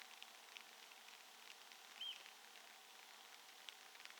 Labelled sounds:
Eurasian Oystercatcher (Haematopus ostralegus)
- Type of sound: nocturnal flight call
- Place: Panazol, Haute-Vienne, Nouvelle-Aquitaine, France
- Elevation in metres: 300
- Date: 2020-09-22 03:50
- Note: possible Haematopus ostralegus ?